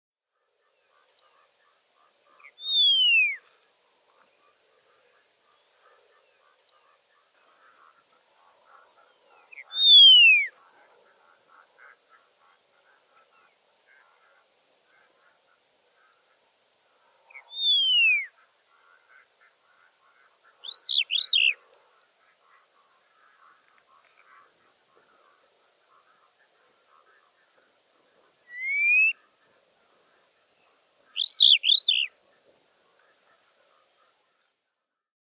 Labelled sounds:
Karoo Long-billed Lark (Certhilauda subcoronata)
- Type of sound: song
- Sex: male
- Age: adult
- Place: VP4, Aberdeen Plain, Sarah Baartman District Municipality, Eastern Cape, South Africa
- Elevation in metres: 850
- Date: 2022-06-30 07:00
- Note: A male singing while perched on small bushes in semi-arid Karoo veld, close to a low, rocky ridge. Minimal high pass filtering applied; normalized to -6dB